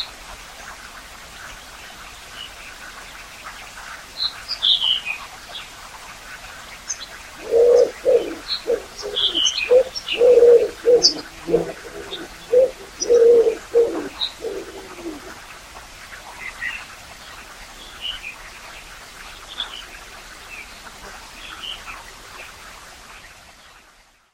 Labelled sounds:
Common Wood Pigeon (Columba palumbus)
- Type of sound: song